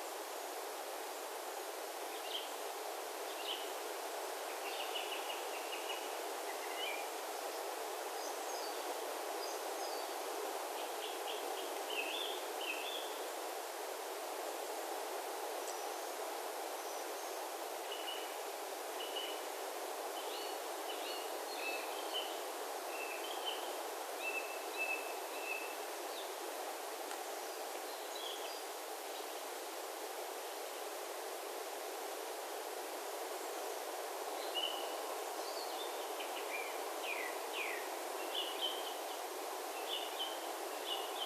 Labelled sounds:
Song Thrush (Turdus philomelos)